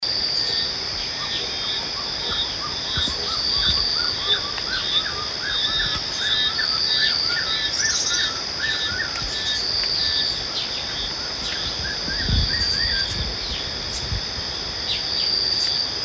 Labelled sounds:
Lyre-tailed Nightjar (Uropsalis lyra)
- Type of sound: song
- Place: Pichincha: Amagusa, Mashpi, Ecuador
- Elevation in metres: 1240
- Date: 2021-04-23 18:11